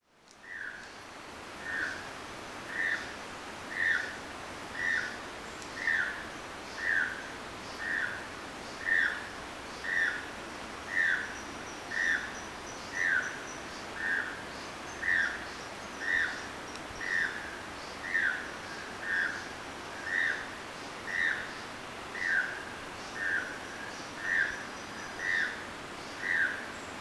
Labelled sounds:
Choco Toucan (Ramphastos brevis)
- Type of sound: song
- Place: Reserva Natural río Ñambí, Vereda el Barro, Altaquer, Barbacoas, Nariño., Colombia
- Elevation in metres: 1150
- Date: 2014-01-27 08:16